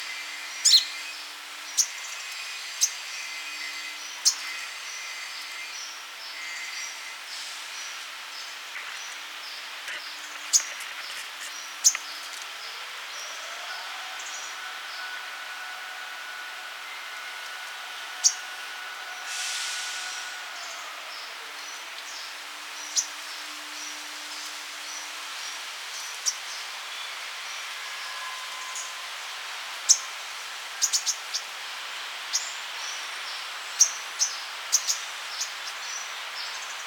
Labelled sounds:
Olive-backed Sunbird (Cinnyris jugularis)
- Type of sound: call
- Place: West Coast Park, Singapore
- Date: 2020-03-18 11:27
- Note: A male calling. The bird was foraging/collecting nesting material (?) together with a female. I observed the bird repeatedly taking off from a branch and pecking at the tip of a leaf